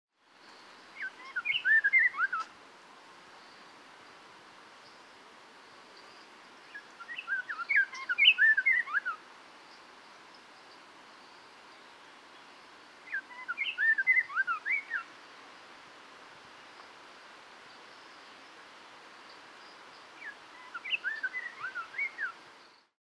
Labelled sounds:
African Hill Babbler (Sylvia abyssinica)
- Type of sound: song
- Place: Magamba forest reserve, Tanga, Tanzania
- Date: 2019-11-02 10:00